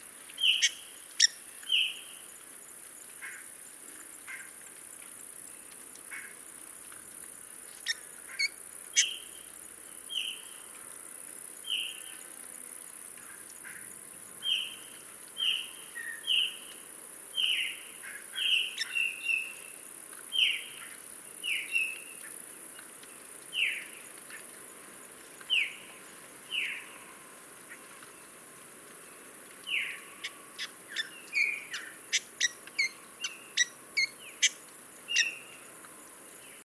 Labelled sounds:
Hooded Visorbearer (Augastes lumachella)
- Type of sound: song